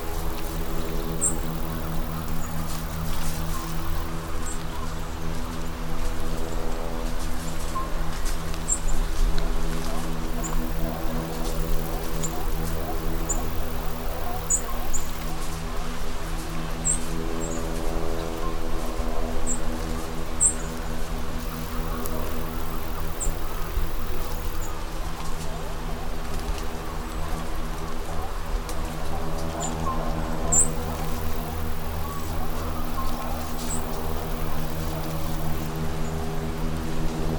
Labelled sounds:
White-crowned Sparrow (Zonotrichia leucophrys)
- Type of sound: flight call